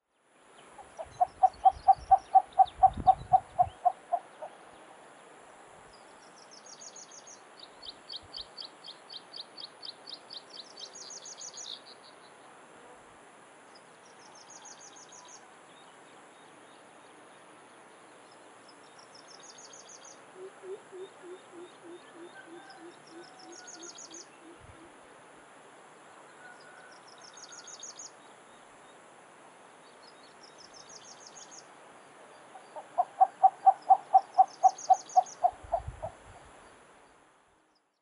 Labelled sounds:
Cinnamon Bittern (Ixobrychus cinnamomeus)
- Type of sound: song
- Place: That Luang Tai, Vientiane Prefecture, Laos
- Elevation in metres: 170
- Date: 2021-05-02 07:30